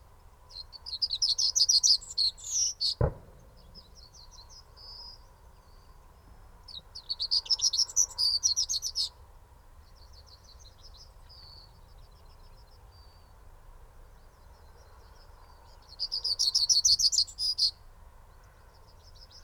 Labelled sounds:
Yellowhammer (Emberiza citrinella)
- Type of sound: song